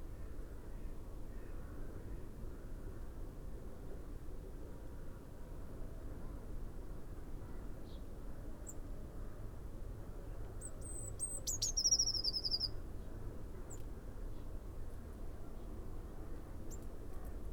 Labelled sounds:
Eurasian Blue Tit (Cyanistes caeruleus)
- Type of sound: call